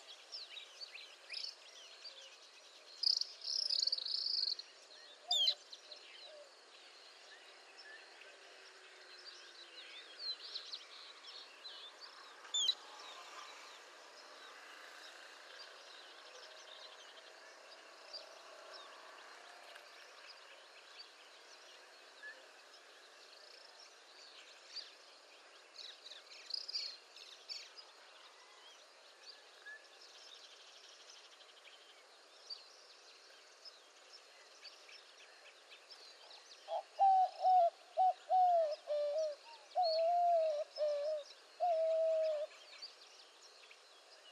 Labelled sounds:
White-winged Dove (Zenaida asiatica)
- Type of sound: song